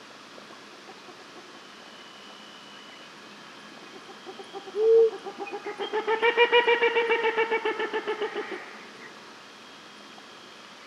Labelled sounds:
Grey Teal (Anas gracilis)
- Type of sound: call